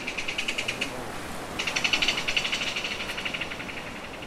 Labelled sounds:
Ringed Kingfisher (Megaceryle torquata)
- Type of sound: call, flight call
- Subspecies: torquata
- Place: Pista Claudio Coutinho, Rio de Janeiro, Brazil
- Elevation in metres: 0
- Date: 2018-07-05 09:00